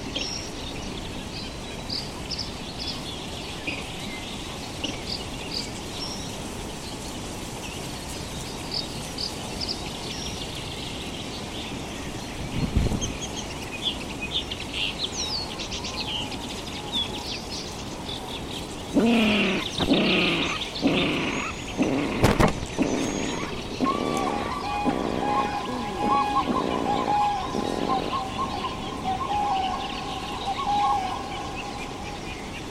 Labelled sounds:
Water Rail (Rallus aquaticus)